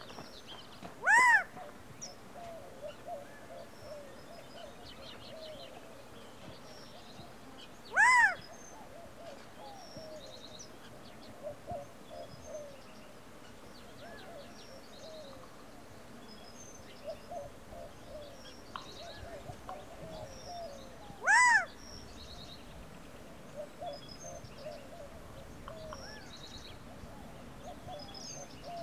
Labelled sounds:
Gambel's Quail (Callipepla gambelii)
- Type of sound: call, song
- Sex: male
- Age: adult
- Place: Sabino Canyon, United States
- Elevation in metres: 850
- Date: 1994-05-02 08:30
- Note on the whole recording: 2 Sennheiser directional mics & base roll-off